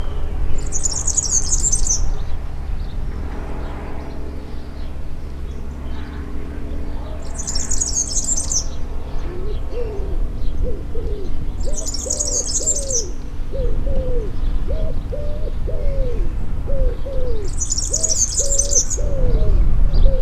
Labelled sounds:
European Serin (Serinus serinus)
- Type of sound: song
- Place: Great Britain (near Littlestone), Kent, England, United Kingdom
- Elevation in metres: 0
- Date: 2019-07-06 13:00
- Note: Small amount of low-pass filtering. Male Serin had been present and singing regularly for approximately ten weeks